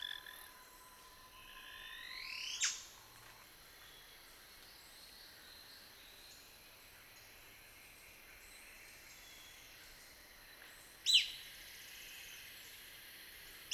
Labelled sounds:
Yellow-throated Spadebill (Platyrinchus flavigularis)